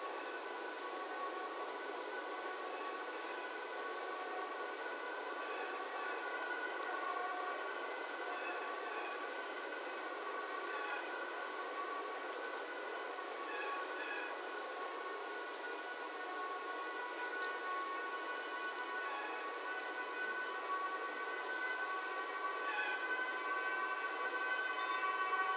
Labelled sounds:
Eurasian Coot (Fulica atra)
- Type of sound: aberrant, alarm call, flight call
- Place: tuin Guus, Laplacestraat Amsterdam, Netherlands
- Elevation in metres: 0
- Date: 2022-05-04 22:51
- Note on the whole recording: possibly reacting to the horn of the fire brigade entering our neighbourhood